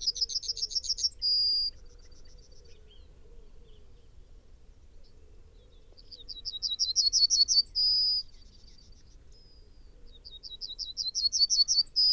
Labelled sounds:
Yellowhammer (Emberiza citrinella)
- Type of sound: song